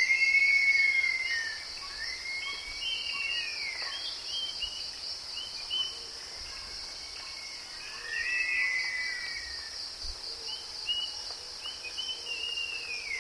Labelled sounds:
Green-backed Kingfisher (Actenoides monachus)
- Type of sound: song